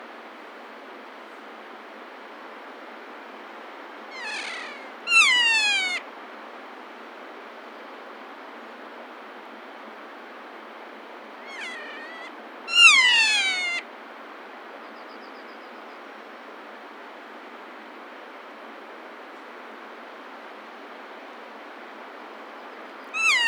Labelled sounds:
Kea (Nestor notabilis)
- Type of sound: call
- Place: near Homer Tunnel, South Island, New Zealand
- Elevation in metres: 900
- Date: 2014-01-07 12:00